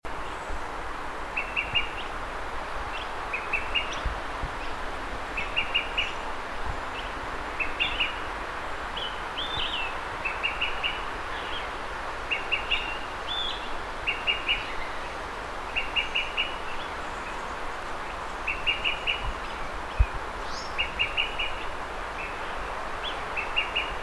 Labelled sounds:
Olive-sided Flycatcher (Contopus cooperi)
- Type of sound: call, song
- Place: Rocky Point Bird Observatory, Metchosin, Vancouver Island, BC, Canada
- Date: 2012-07-23 08:00
- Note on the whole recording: not great recording Recorded on a Marantz PMD661 recorder using a Sennheiser ME66 microphone